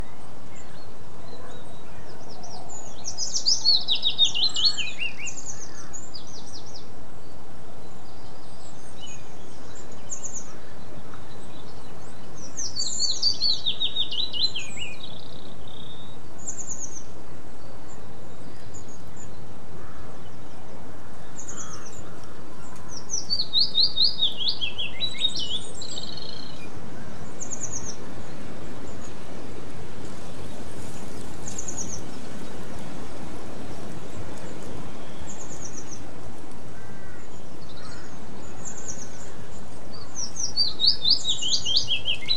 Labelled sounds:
Willow Warbler (Phylloscopus trochilus)
- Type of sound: song
- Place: Ireland (near Buttevant), Cork, County Cork, Ireland
- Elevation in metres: 90
- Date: 2021-04-02 14:00